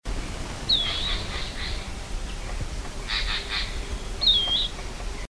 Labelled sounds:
Golden-faced Tyrannulet (Zimmerius chrysops)
- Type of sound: call
- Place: Cajamarca: above San José de Lourdes, Peru
- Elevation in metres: 1800
- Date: 1998-08-16 08:00
- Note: Natural call of an individual in disturbed subtropical forest